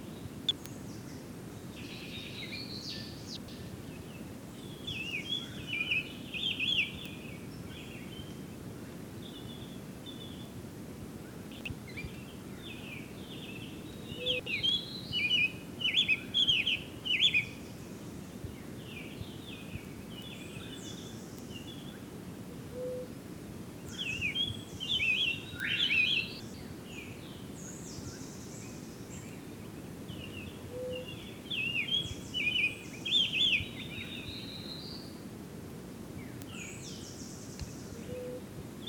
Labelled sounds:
Plumbeous-backed Thrush (Turdus reevei)
- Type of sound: song